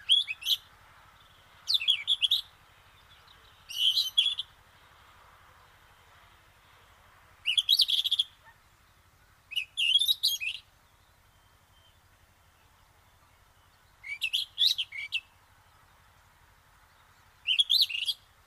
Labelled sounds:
Rufous-tailed Scrub Robin (Cercotrichas galactotes)
- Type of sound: song